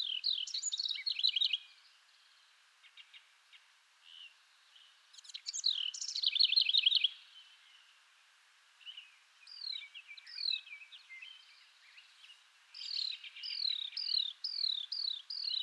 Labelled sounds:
House Wren (Troglodytes aedon)